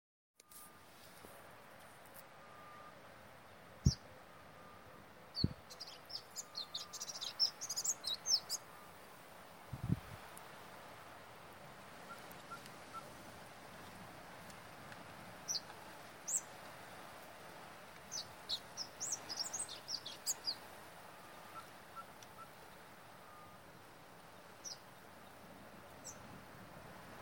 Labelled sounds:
Greater Double-collared Sunbird (Cinnyris afer)
- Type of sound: call
- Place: Kap River Nature Reserve, Western District, Eastern Cape, South Africa
- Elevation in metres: 90
- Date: 2016-09-29 12:00
- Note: It may be the Southern double-colllared sunbird. I saw the red on the chest and before I could make a positive identification between the two species it flew off. Listened to the call against Roberts and it appears to be the Greater and not the Southern